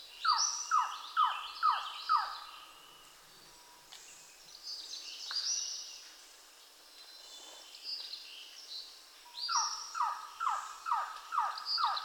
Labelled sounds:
Mountain Trogon (Trogon mexicanus)
- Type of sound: song